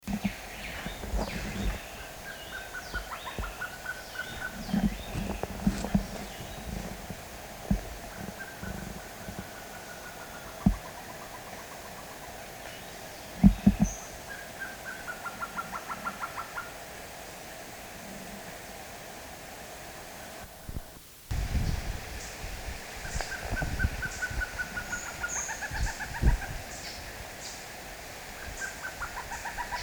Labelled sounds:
Gartered Trogon (Trogon caligatus)
- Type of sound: song
- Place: Department of Magdalena; Parque Nacional Natural Tayrona, Colombia